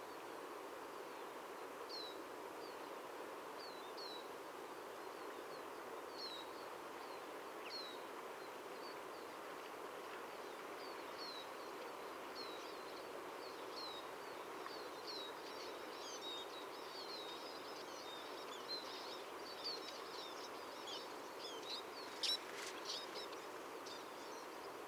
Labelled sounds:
Eurasian Siskin (Spinus spinus)